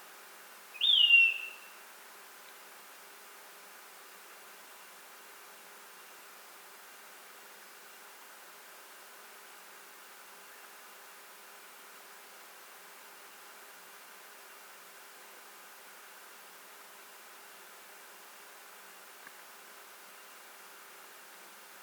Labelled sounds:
Say's Phoebe (Sayornis saya)
- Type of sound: song